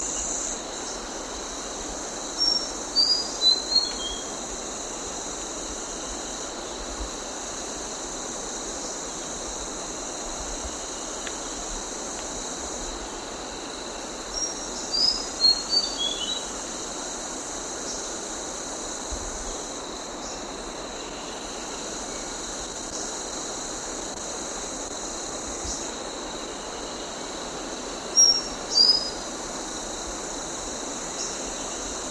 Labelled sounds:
Sulawesi Fantail (Rhipidura teysmanni)
- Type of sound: song
- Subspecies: toradja
- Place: Sulawesi; Lore Lindu NP, near Dongi-dongi, Indonesia
- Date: 2000-04-06
- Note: Previously published on AVoCet as AV5589. Certainty: 100%. ID determined by: not specifically indicated; recordist normally sees birds recorded and indicates if any question. GPS: Xeno-canto